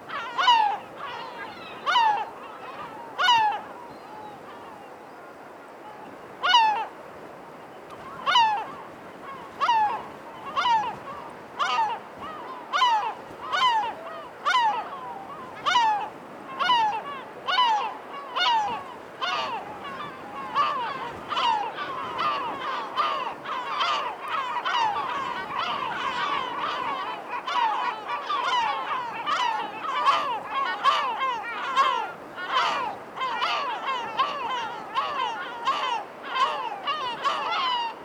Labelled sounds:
Yellow-legged Gull (Larus michahellis)